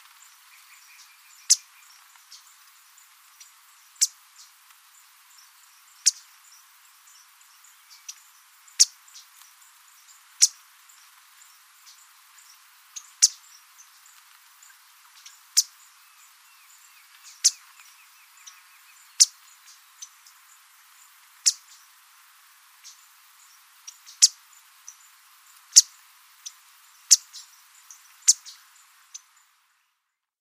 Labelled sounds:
Buff-throated Warbling Finch (Microspingus lateralis)
- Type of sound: call
- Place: Itatiaia National Park - Agulhas Negras road, Brazil
- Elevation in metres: 2100
- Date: 2016-09-18 13:30